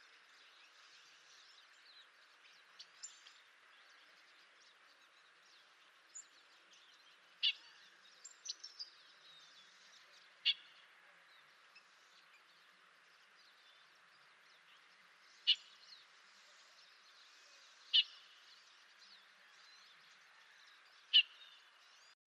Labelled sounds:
Bullock's Oriole (Icterus bullockii)